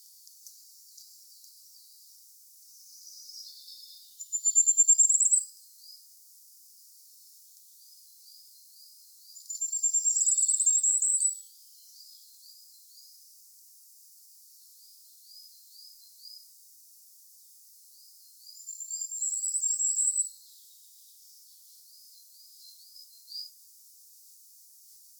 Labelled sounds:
Common Firecrest (Regulus ignicapilla)
- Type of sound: song